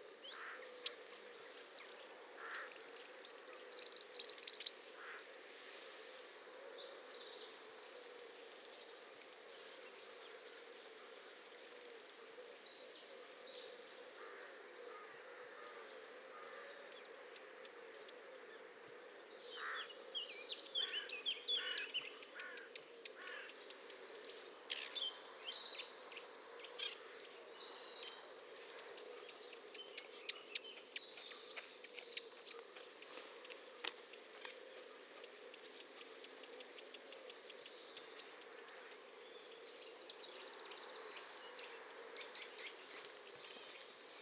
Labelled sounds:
Common Grasshopper Warbler (Locustella naevia)